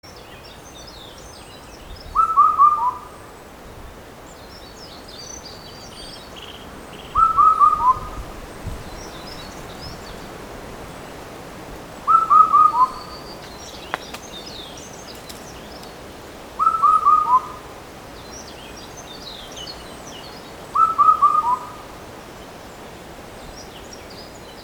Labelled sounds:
Indian Cuckoo (Cuculus micropterus)
- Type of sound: song
- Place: Khasanskiy rayon, Primorskiy kray, Russian Federation
- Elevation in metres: 130
- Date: 2016-05-18 10:00